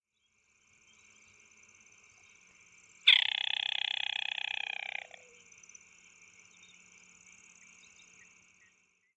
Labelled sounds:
Swinhoe's Rail (Coturnicops exquisitus)
- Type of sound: call
- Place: Muraviovka Park, Russian Federation
- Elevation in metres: 120
- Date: 2016-06-14 00:12